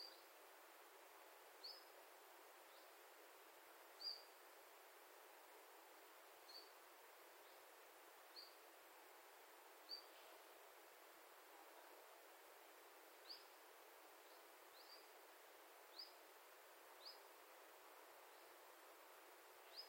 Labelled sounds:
Common Chiffchaff (Phylloscopus collybita)
- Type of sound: call